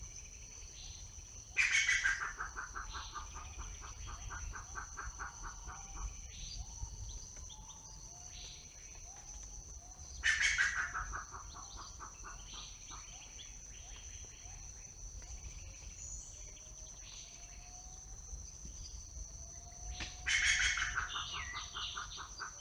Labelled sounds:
Malayan Peacock-Pheasant (Polyplectron malacense)